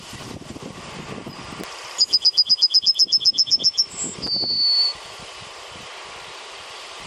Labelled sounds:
Yellowhammer (Emberiza citrinella)
- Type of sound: song
- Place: Arrondissement de Guingamp (near Plouha), Côtes-d'Armor, Brittany, France
- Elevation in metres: 40
- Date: 2023-05-20 09:00